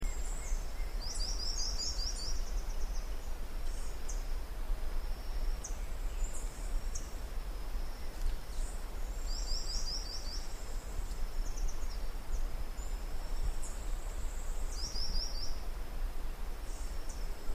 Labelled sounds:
Creamy-bellied Gnatcatcher (Polioptila lactea)
- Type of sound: song
- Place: Rio Tigre, Guatambu, Santa Catarina, Brazil
- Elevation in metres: 290
- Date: 2008-09-26